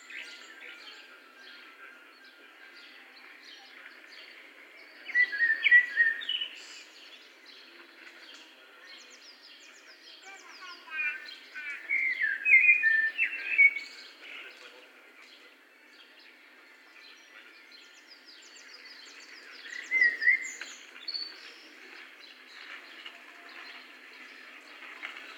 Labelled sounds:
Common Blackbird (Turdus merula)
- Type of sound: song